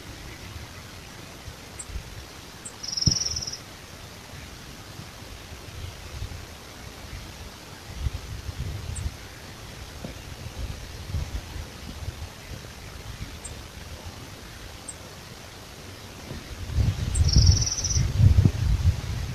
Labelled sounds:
Cirl Bunting (Emberiza cirlus)